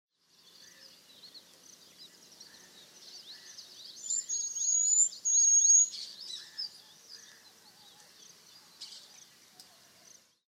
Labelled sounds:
Jerdon's Bush Lark (Mirafra affinis)
- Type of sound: call
- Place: Near Bonthagahalli, Mysore County, Karnataka, India
- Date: 2017-04-20 7:30